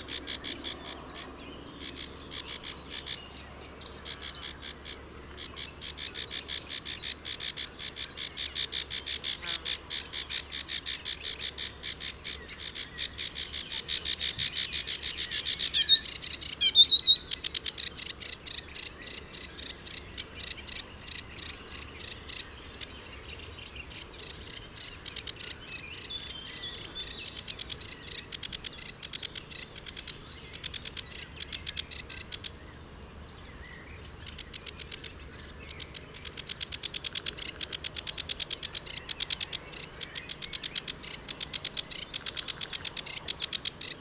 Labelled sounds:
Sedge Warbler (Acrocephalus schoenobaenus)
- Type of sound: song